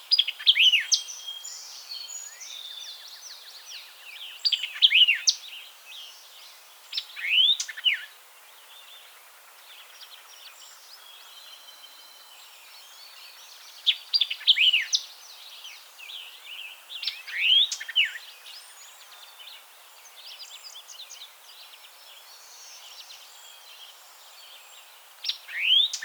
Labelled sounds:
White-eyed Vireo (Vireo griseus)
- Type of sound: song